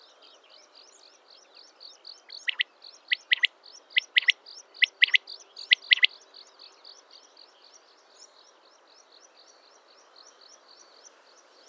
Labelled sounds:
Common Quail (Coturnix coturnix)
- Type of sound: song
- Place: Peize, Noordenveld, Drenthe, Netherlands
- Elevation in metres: 0
- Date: 2015-06-23 08:30